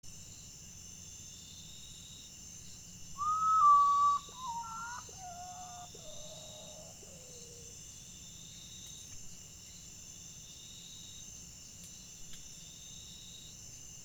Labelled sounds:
Common Potoo (Nyctibius griseus)
- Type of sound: song
- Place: La Candelaria, vereda El Guira (Tauramena, Casanare), Colombia
- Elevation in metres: 190
- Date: 2015-05-02